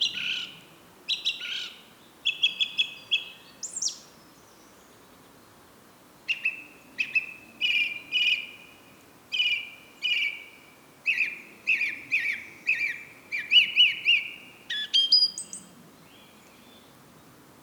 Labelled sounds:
Song Thrush (Turdus philomelos)
- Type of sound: song